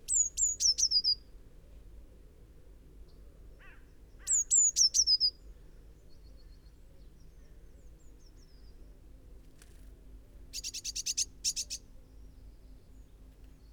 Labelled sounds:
Eurasian Blue Tit (Cyanistes caeruleus)
- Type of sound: call